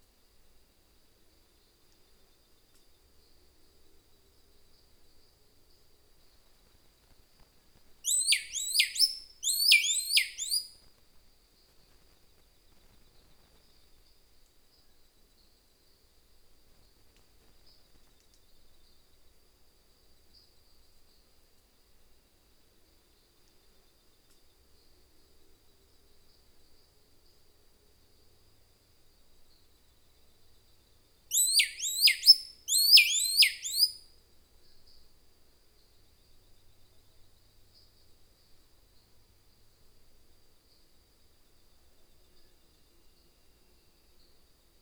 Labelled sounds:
Cinnamon-vented Piha (Lipaugus lanioides)
- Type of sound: song